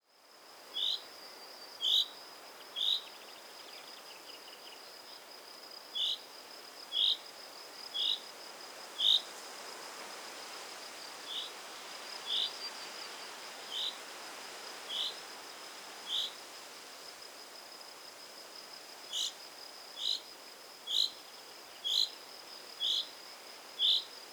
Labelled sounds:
Common Chaffinch (Fringilla coelebs)
- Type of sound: call, rain call
- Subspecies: coelebs
- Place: Albaret-le-Comtal, Lozère, Languedoc-Roussillon Midi-Pyrénées, France
- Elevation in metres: 1100
- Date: 2016-06-26 15:30